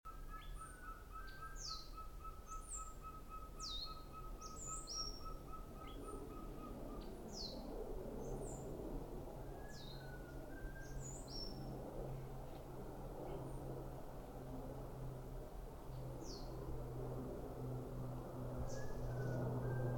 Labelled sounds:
Grey-browed Brushfinch (Arremon assimilis)
- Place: PNN Chicaque, vereda Fute, Colombia
- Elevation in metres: 2538
- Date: 2000-05-31